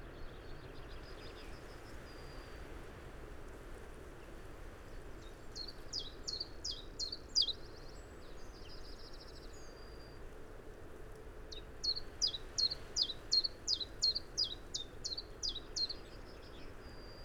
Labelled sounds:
Common Chiffchaff (Phylloscopus collybita)
- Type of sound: song